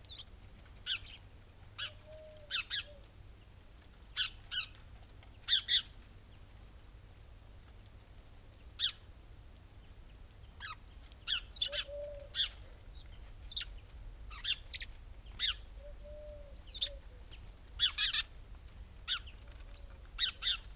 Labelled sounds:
House Sparrow (Passer domesticus)
- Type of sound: call